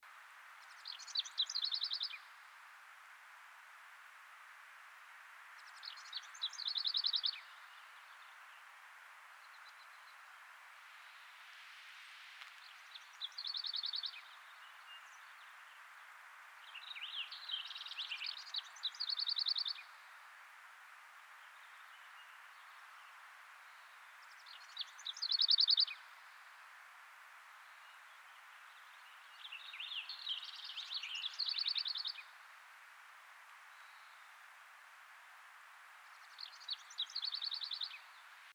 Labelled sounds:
House Wren (Troglodytes aedon)
- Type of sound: song
- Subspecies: parkmanii
- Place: Lamoille Canyon, Ruby Mountains, Nevada, United States
- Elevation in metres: 2700
- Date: 2018-06-11 07:37